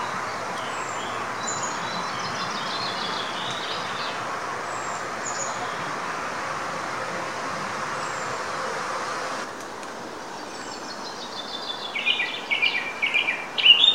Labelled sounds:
Song Thrush (Turdus philomelos)
- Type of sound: song